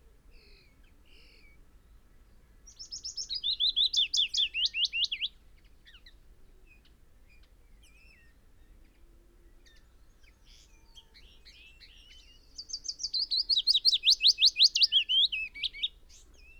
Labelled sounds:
Willow Warbler (Phylloscopus trochilus)
- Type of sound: song
- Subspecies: trochilus
- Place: Ryedale District (near West Lutton), North Yorkshire, England, United Kingdom
- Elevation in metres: 90
- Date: 2022-05-08 07:12